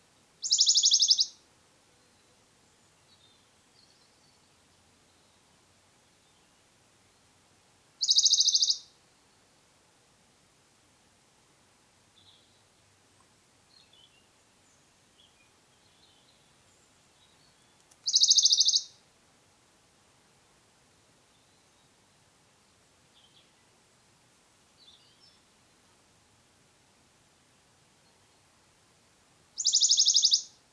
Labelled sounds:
Western Bonelli's Warbler (Phylloscopus bonelli)
- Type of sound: song